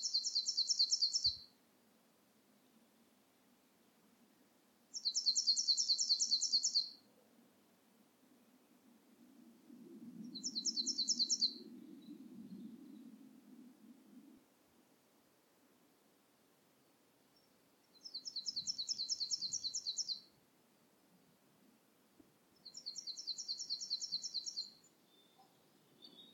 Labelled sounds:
Coal Tit (Periparus ater)
- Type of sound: song